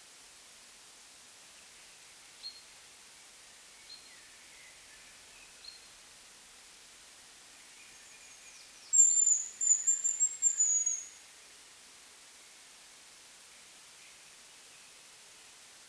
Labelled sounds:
Hazel Grouse (Tetrastes bonasia)
- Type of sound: song